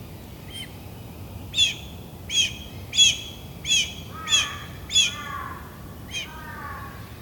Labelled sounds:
Square-tailed Kite (Lophoictinia isura)
- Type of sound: call
- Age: adult
- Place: Kobble Creek, Moreton Bay Region, Queensland, Australia
- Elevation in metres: 110
- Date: 2020-07-09 15:30
- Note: Pair recorded before commencement of breeding, filtered (<1000kHz) as much 'anthropogenic' noise from nearby busy road. This is one 'perched' partner calling to it's flying mate. Nest built but not yet 'occupied', pair perched in nearby trees before flying out to 'forage' for prey, often 'harrassed' by other species such as Torresian Crows, Grey Butcherbirds, Pied Currawongs, Noisy Miners etc...currently usually return to nest-site late-afternoon (around 1530 hrs). Recorded using an AudioMoth sensor, programmed for 24 hours